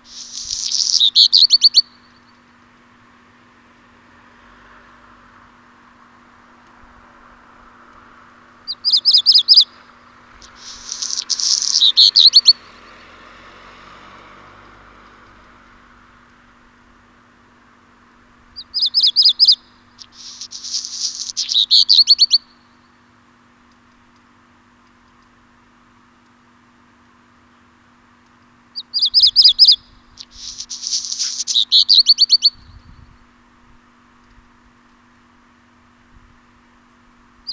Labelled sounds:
Black Redstart (Phoenicurus ochruros)
- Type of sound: song